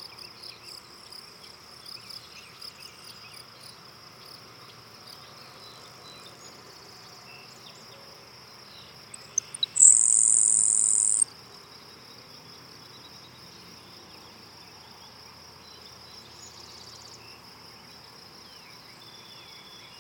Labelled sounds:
Grasshopper Sparrow (Ammodramus savannarum)